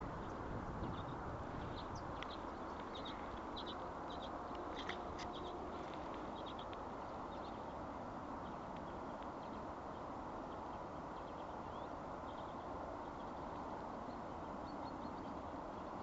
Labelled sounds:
Common Redpoll (Acanthis flammea)
- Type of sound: flight call
- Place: Cheboksary, gorod Cheboksary, Chuvashia, Russian Federation
- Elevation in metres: 130
- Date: 2013-04-06 09:30